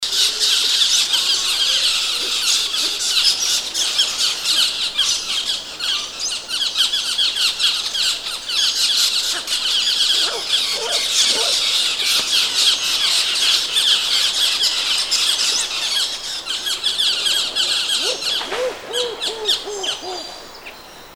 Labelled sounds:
Metallic Starling (Aplonis metallica)
- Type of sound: call
- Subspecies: nitida
- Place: near Hambere, Kolombangara, New Georgia Group, Western Province, Solomon Islands
- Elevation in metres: 20
- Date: 2015-09-04 17:20